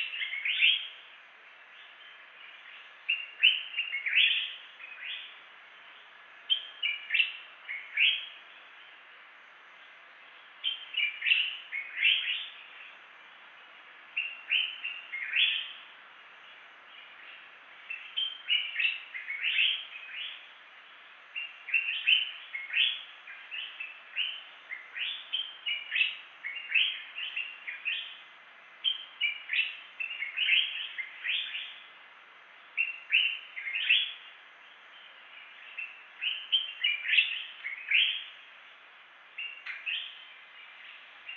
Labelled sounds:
Common Bulbul (Pycnonotus barbatus)
- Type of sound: song